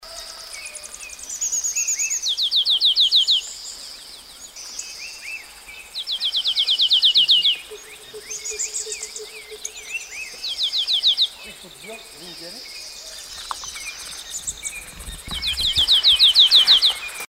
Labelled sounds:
Rand's Warbler (Randia pseudozosterops)
- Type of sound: song
- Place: Andasibe, Perinet, Toamasina, Madagascar
- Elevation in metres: 950
- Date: 2013-12-20 10:00